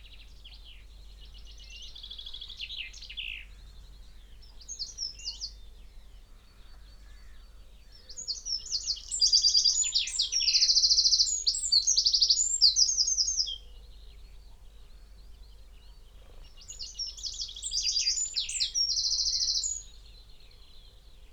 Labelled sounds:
Willow Warbler (Phylloscopus trochilus)